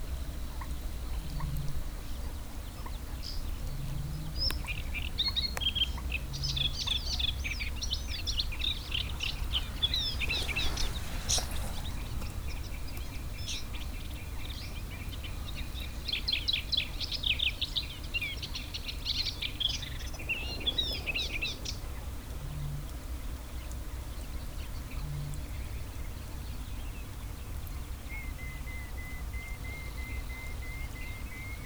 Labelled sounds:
Moustached Warbler (Acrocephalus melanopogon)
- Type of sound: song